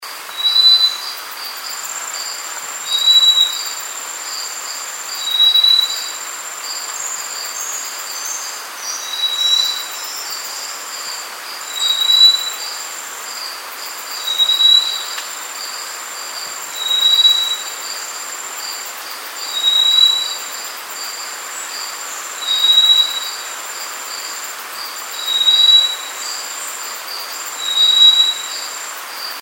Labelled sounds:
Tawny-crowned Greenlet (Tunchiornis ochraceiceps)
- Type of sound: call
- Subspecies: bulunensis
- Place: Milpe, Pichincha, Ecuador
- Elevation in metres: 720
- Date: 2002-08-24 11:00
- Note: Response to playback of XC9180